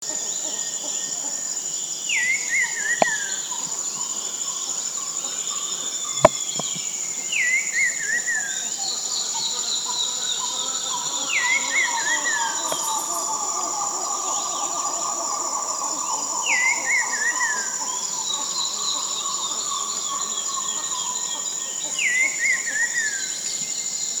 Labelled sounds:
Slate-colored Grosbeak (Saltator grossus)
- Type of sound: song
- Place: Cujubim, Rondônia, Brazil
- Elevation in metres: 110
- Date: 2014-11-09 08:30
- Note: FCF1223 - Fonoteca Casa da Floresta